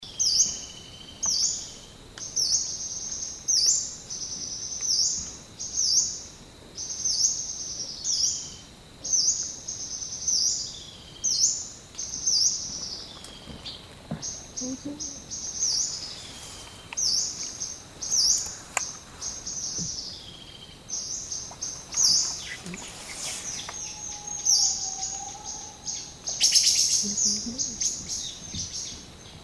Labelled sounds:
Yellow-browed Warbler (Phylloscopus inornatus)
- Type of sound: call
- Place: Jianfengling, Hainan Sheng, China
- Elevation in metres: 900
- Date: 2022-01-12 10:00